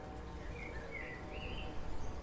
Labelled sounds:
Common Blackbird (Turdus merula)
- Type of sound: song
- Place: Baix Camp (near Cambrils), Tarragona, Catalunya, Spain
- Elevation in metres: 0
- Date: 2020-05-27 09:30